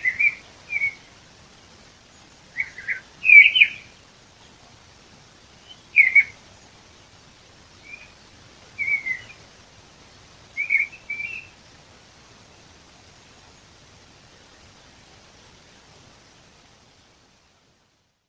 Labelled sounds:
Mistle Thrush (Turdus viscivorus)
- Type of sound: song